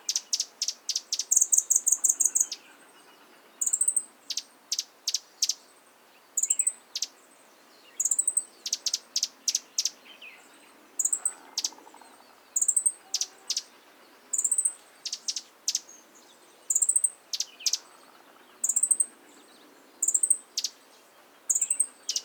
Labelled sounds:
Red Fody (Foudia madagascariensis)
- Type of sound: call